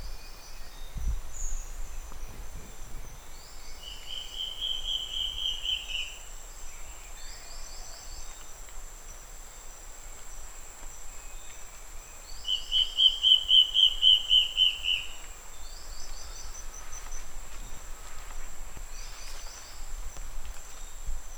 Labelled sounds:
Black-faced Antbird (Myrmoborus myotherinus)
- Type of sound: song